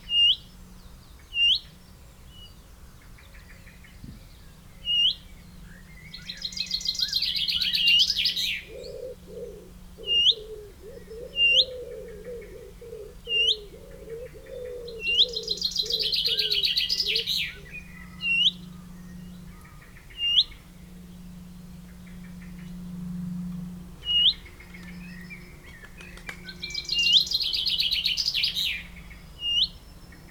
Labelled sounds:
Willow Warbler (Phylloscopus trochilus)
- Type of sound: call